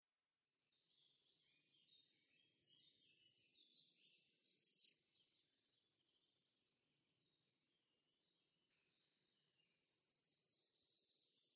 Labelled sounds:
Goldcrest (Regulus regulus)
- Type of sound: song
- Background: (Achtergrond: Fitis)
- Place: Waharday, Luxembourg, Belgium
- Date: 2007-05-13 08:15